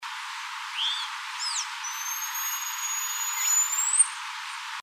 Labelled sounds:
Masked Fruiteater (Pipreola pulchra)
- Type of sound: song
- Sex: male
- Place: Aguas Calientes, Cuzco, Peru
- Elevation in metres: 2000
- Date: 2011-11-17 13:30